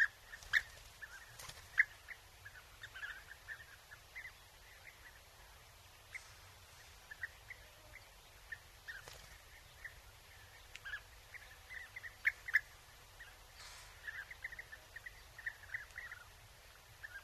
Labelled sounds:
European Bee-eater (Merops apiaster)